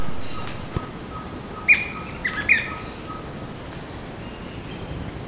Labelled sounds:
Ocellated Woodcreeper (Xiphorhynchus ocellatus)
- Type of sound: call
- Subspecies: perplexus
- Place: San Juan de Yanayacu, Loreo, Peru
- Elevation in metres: 100
- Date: 2014-10-15 08:00